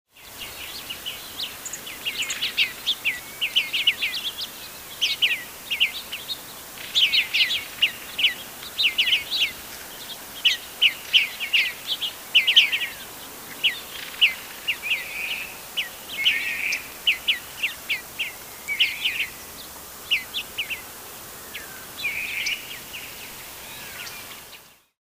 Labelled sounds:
Western Bluebird (Sialia mexicana)
- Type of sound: flight call
- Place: Percha Dam, Caballo Lake State Park, Sierra Co., New Mexico, United States
- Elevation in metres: 1300
- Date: 2016-12-24 10:37
- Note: not seen, flock in flight